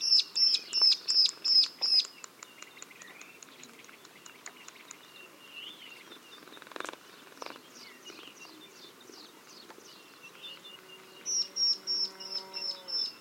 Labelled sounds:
Wing-snapping Cisticola (Cisticola ayresii)